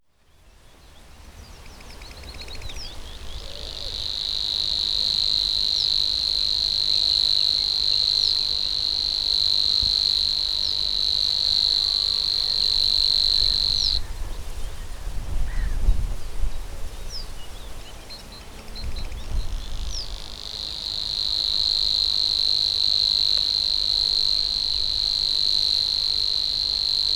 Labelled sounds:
Savi's Warbler (Locustella luscinioides)
- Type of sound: song
- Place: Gmina Goczałkowice-Zdrój (near Czechowice-Dziedzice), bielski, śląskie, Poland
- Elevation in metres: 240
- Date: 2019-04-25 09:03